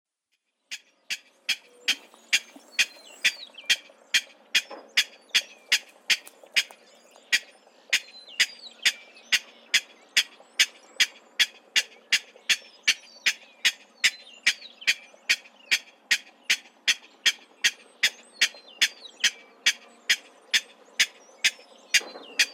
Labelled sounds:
King Rail (Rallus elegans)
- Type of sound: song
- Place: Louisiana (near Belle Chasse), Plaquemines Parish, Louisiana, United States
- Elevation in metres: 0
- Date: 2017-03-04 07:30